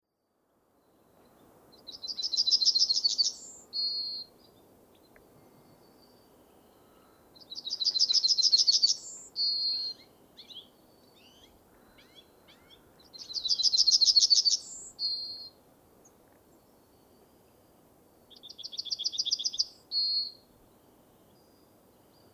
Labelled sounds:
Yellowhammer (Emberiza citrinella)
- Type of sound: song
- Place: Stange, Hedmark, Norway
- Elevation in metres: 150
- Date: 2017-03-20 14:45